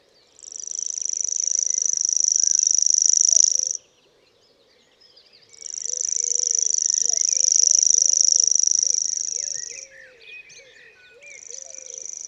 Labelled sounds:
Common Grasshopper Warbler (Locustella naevia)
- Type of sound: song
- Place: Saint-Nom-la-Bretèche, Yvelines, Île-de-France, France
- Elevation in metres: 120
- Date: 2020-05-10 06:30